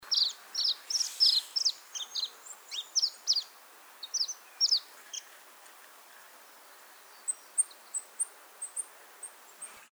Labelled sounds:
Glossy Flowerpiercer (Diglossa lafresnayii)
- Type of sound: call, song
- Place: Parque Natural Los Nevados, Colombia
- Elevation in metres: 3400
- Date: 2017-02-10 07:18